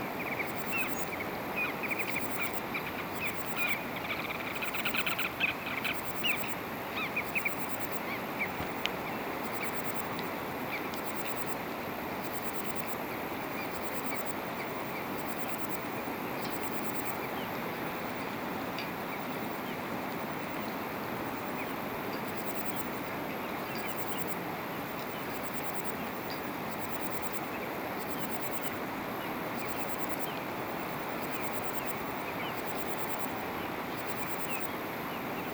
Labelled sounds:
Ruddy Turnstone (Arenaria interpres)